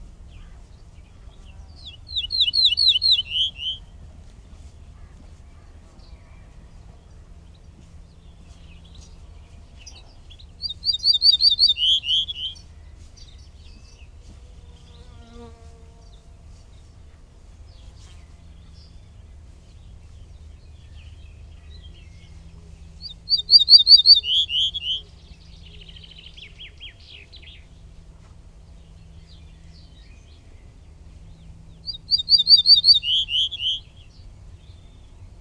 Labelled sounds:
Ortolan Bunting (Emberiza hortulana)
- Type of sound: song
- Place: Grystaviken, Enköping, Uppsala län, Sweden
- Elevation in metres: 0
- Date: 2018-05-19 09:43
- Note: SNR 54dB(ISO/ITU)